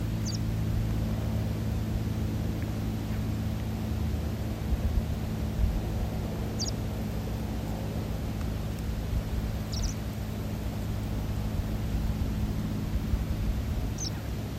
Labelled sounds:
Horned Lark (Eremophila alpestris)
- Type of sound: call
- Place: Dead Creek Wildlife Management Area, Addison, Vermont, United States
- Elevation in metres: 40
- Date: 2021-01-31 10:26
- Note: These birds were calling while foraging on the ground in a snowy field. They were initially on the road itself, but flew off as my friend's and my vehicle approached. The day was bright and sunny, which of course meant that it was cold. Later on, they were joined by a flock of American Tree Sparrows, as well as a single Common Redpoll. I edited this file in Audacity, removing excessive noise and boosting the volume